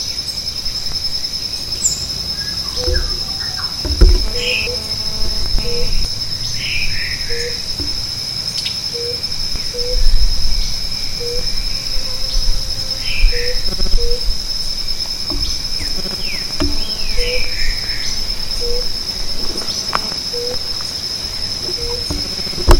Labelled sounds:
Blue Ground Dove (Claravis pretiosa)
- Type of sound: song
- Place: Guaduas, Cundinamarca, Colombia
- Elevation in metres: 1400
- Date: 2017-02-13 07:00
- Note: Several individuals were heard at forest edge in premontane forest. Recording distance was aprox 10 meters. Cut was edited for deleting frequency noise